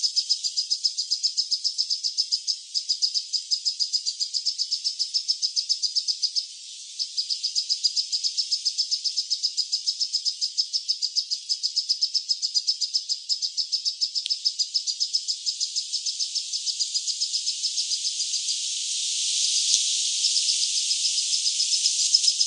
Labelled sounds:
Pemba Sunbird (Cinnyris pembae)
- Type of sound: alarm call